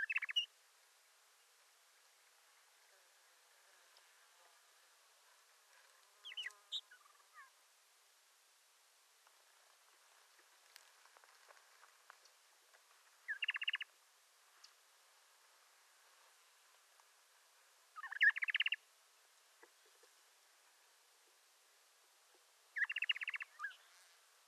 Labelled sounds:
Curve-billed Thrasher (Toxostoma curvirostre)